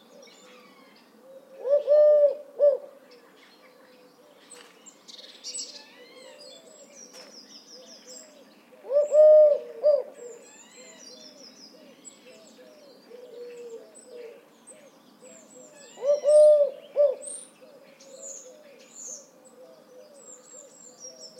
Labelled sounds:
Eurasian Collared Dove (Streptopelia decaocto)
- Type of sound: call